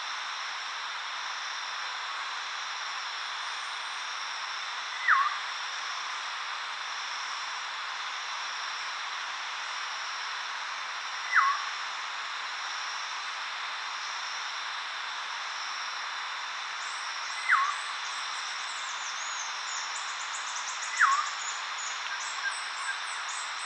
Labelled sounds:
Philippine Oriole (Oriolus steerii)
- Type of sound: song